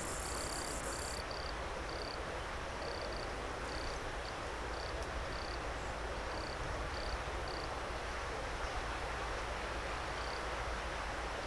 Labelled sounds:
Rufous Grasshopper (Gomphocerippus rufus)
- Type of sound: calling song